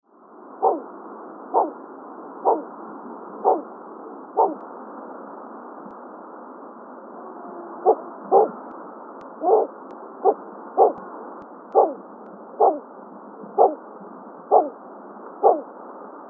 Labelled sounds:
Bulwer's Petrel (Bulweria bulwerii)
- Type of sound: call
- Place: Selvagem Grande, Ilhas Selvagens, Portugal
- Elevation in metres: 100
- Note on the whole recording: Birds calling from a rock crevice